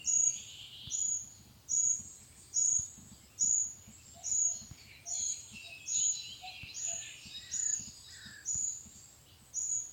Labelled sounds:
Short-toed Treecreeper (Certhia brachydactyla)
- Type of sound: begging call, call
- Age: juvenile
- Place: Schorfheide-Chorin Biosphere Reserve (near Angermünde), gryfiński, Brandenburg, Germany
- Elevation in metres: 50
- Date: 2020-06-21 14:20